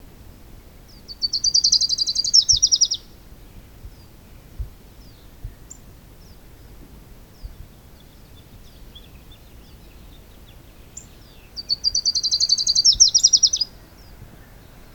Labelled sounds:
Lucy's Warbler (Leiothlypis luciae)
- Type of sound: song
- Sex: male
- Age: adult
- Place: Finisterra, Pima County, Arizona, United States
- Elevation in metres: 950
- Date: 2024-03-21 08:00
- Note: Singing from atop a mesquite tree. LUWAs have arrived in this location in the past week, and seem to be setting up territory quickly. The singing birds have been counter-singing, and moving rapidly from one singing perch to another as though they're delineating territory. Recording trimmed and normalized